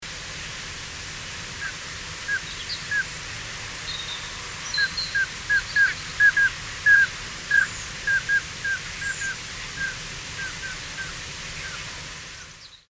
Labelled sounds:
Common Scoter (Melanitta nigra)
- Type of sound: nocturnal flight call
- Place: Solberga, Sweden
- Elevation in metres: 40
- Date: 2021-04-20 03:15